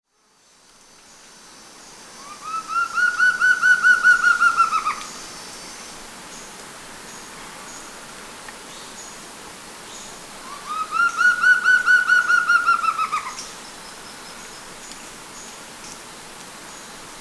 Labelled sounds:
Plumbeous Antvireo (Dysithamnus plumbeus)
- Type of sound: canto
- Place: RPPN Cafundó, Brazil
- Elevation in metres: 100
- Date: 2018-04-13 11:10